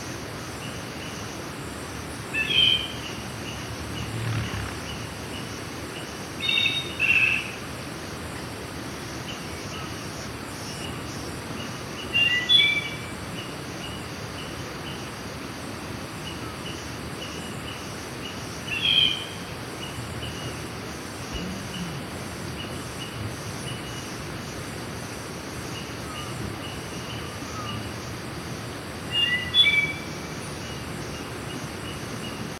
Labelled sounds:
Speckled Nightingale-Thrush (Catharus maculatus)
- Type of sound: song